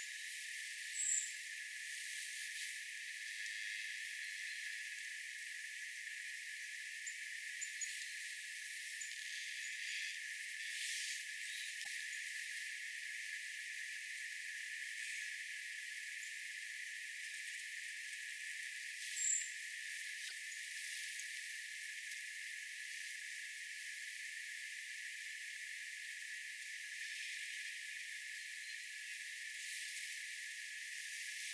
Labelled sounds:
Eurasian Treecreeper (Certhia familiaris)
- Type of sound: call